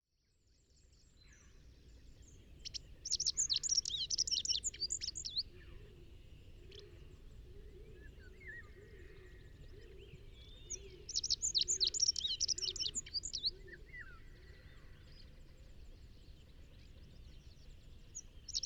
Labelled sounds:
Rock Bunting (Emberiza cia)
- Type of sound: song
- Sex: male
- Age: adult
- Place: Páramos del Duratón (near Burgomillodo), Segovia, Castilla y León, Spain
- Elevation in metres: 900
- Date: 2022-05-06 09:00
- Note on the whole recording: Bird perched on a juniper tree next to the area of San Frutos ermitage (Hoces del Duraton Natural Park)